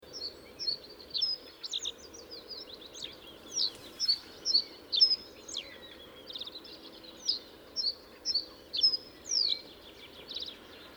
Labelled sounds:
Common Reed Bunting (Emberiza schoeniclus)
- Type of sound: song
- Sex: male
- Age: adult
- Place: Stange, Hedmark, Norway
- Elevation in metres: 150
- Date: 2020-05-25 08:09